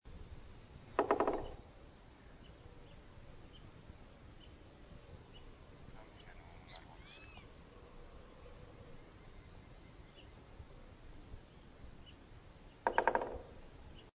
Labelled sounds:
Lineated Woodpecker (Dryocopus lineatus)
- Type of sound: drumming
- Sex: male
- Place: Hato La Hidra, Las Vegas, Cojedes 9.21, -68.32, Venezuela
- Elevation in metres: 110
- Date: 2004-02-13 18:00
- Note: Drumming by a male woodpecker. In the same dead tree other woodpecker species. Habitat was open woodland during the dry season